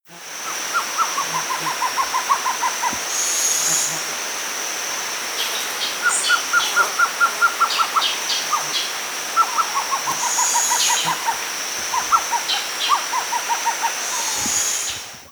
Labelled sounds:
Green-backed Trogon (Trogon viridis)
- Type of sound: call
- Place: Roura, Montagne des Chevaux, French Guiana
- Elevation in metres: 110
- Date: 2020-01-01 10:30